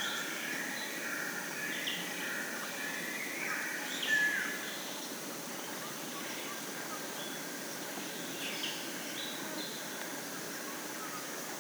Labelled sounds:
Ashy-headed Green Pigeon (Treron phayrei)
- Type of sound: call